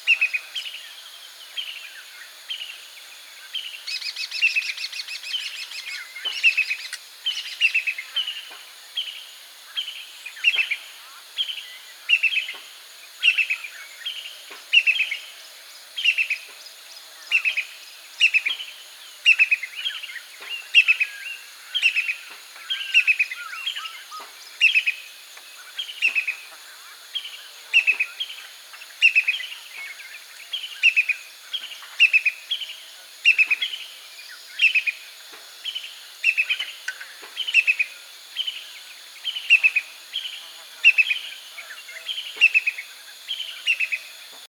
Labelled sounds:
Brown-hooded Kingfisher (Halcyon albiventris)
- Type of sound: song